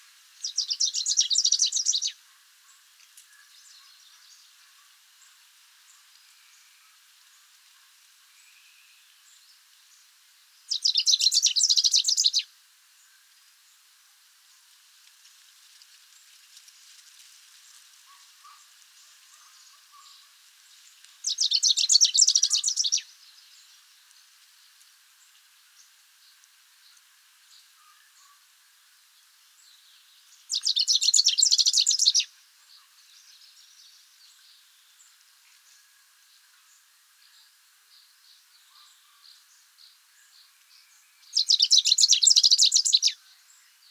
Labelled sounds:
Rufous-crowned Sparrow (Aimophila ruficeps)
- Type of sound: song
- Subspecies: australis
- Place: subida al mogote de humo San Agustín Etla, San Agustín Etla, Oaxaca, Mexico
- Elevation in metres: 1700
- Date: 2022-06-20 09:06